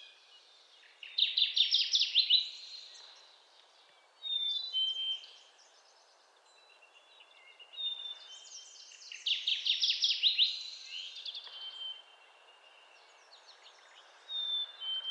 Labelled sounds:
Kirtland's Warbler (Setophaga kirtlandii)
- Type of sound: song